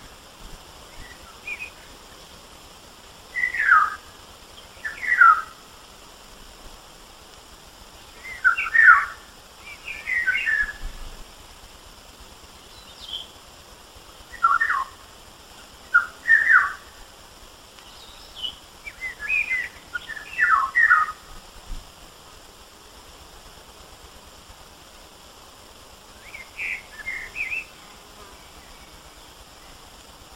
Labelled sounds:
Eurasian Golden Oriole (Oriolus oriolus)
- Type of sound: song